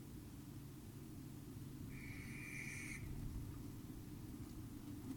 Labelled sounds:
Western Barn Owl (Tyto alba)
- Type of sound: nocturnal flight call
- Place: Ireland (near Waterford), Kilkenny, County Kilkenny, Ireland
- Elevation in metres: 40
- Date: 2020-09-16 23:30